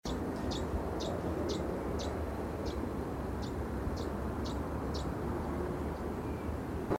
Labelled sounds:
Sparkling Violetear (Colibri coruscans)
- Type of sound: call
- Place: Cerro de la Conejera (Bogota), Colombia
- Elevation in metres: 2400
- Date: 2008-01-09 08:00